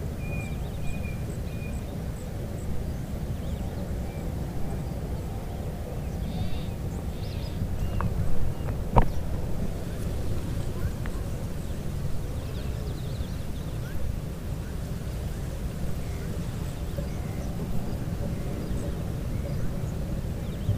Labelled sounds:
Brushland Tinamou (Nothoprocta cinerascens)
- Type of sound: song